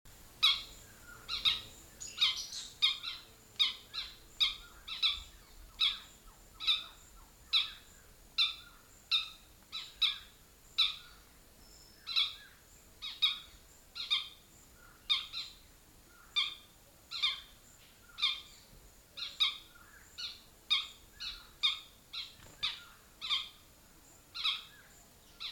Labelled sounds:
Saffron-crested Tyrant-Manakin (Neopelma chrysocephalum)